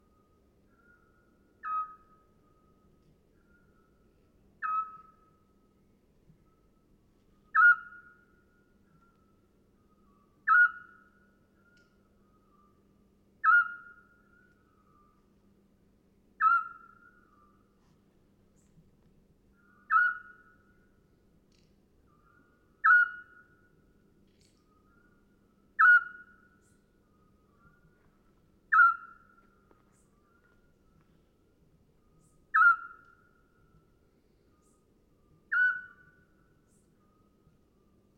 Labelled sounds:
Eurasian Scops Owl (Otus scops)
- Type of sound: call
- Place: Bernalda, Provincia di Matera, Basilicata, Italy
- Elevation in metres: 0
- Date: 2016-07-18 03:30
- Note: Resident male, with very clear, repeatable call pattern (after the 2nd tone) that can be seen in other recordings in the same territory. Habitat: pine (Pinus domesticus, Pinus halepensis) plantation, Eucalyptus along roads. Recording unfiltered